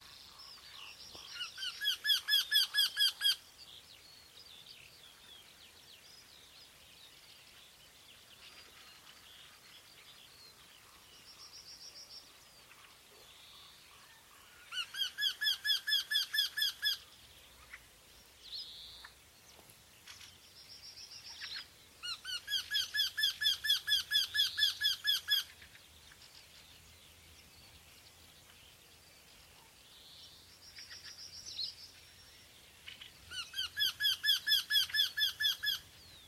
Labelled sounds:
Eurasian Wryneck (Jynx torquilla)
- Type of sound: song
- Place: Järveküla, Tarvastu Parish, Viljandi County, Estonia
- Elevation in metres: 50
- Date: 2015-04-25 07:00